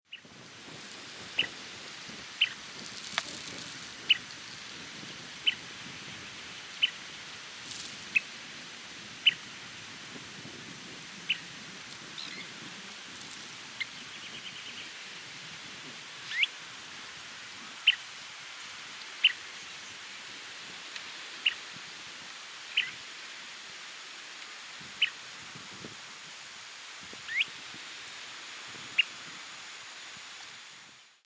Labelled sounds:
Kentish Plover (Charadrius alexandrinus)
- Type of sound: alarm call
- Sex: female, male
- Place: Cavallino-Treporti (near Ca' Savio), Province of Venice, Veneto, Italy
- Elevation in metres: 0
- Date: 2013-05-25 19:30
- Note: 2ad+1juv